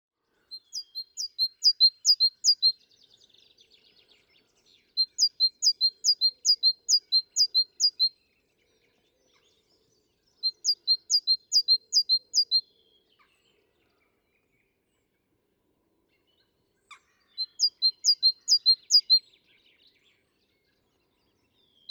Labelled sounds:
Great Tit (Parus major)
- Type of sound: song
- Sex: male
- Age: adult
- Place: Helgøya, Ringsaker, Hedmark, Norway
- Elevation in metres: 280
- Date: 2022-04-18 09:23